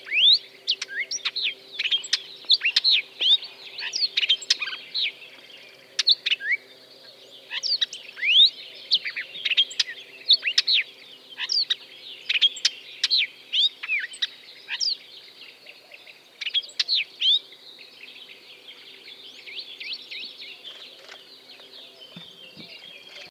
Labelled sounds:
Hooded Oriole (Icterus cucullatus)
- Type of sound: song